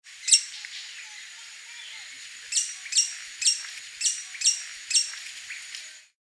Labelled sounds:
Blue-chested Hummingbird (Polyerata amabilis)
- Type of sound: song
- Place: Bellavista reserve, Victoria, Caldas, Colombia
- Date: 2009-12-27 16:30